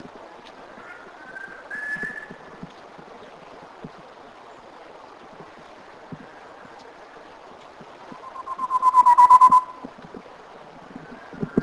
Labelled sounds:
Grey-naped Antpitta (Grallaria griseonucha)
- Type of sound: song
- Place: La Mucuy, Sierra Nevada NP, Merida, Venezuela
- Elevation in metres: 2400